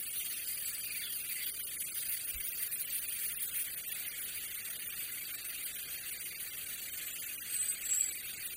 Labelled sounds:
Eyebrowed Jungle Flycatcher (Vauriella gularis)
- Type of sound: call, song
- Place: Mount Kinabalu, Liwagu River trail, Sabah, Borneo, Malaysia
- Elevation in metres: 1700
- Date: 2015-04-08 10:30